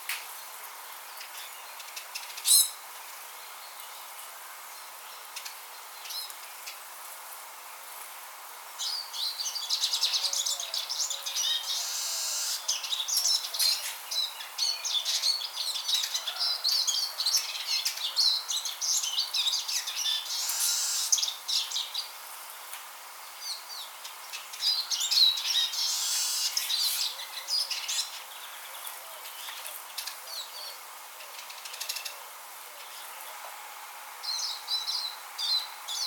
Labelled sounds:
Eurasian Siskin (Spinus spinus)